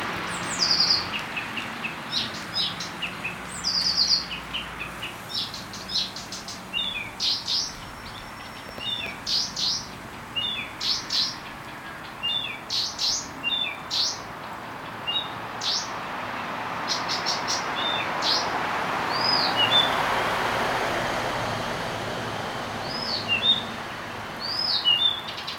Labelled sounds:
Blyth's Reed Warbler (Acrocephalus dumetorum)
- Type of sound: song
- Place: Stockholm, Stockholm Municipality, Stockholms län, Sweden
- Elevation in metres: 30
- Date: 2021-06-02 18:38